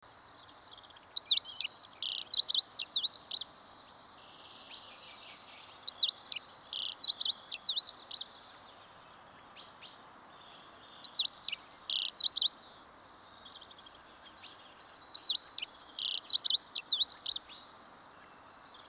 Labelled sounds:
Dunnock (Prunella modularis)
- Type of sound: song
- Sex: male
- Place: Forêt Domaniale d'Ermenonville (near Fontaine-Chaalis), Oise, Picardy, France
- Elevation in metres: 80
- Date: 1993-04-11 09:00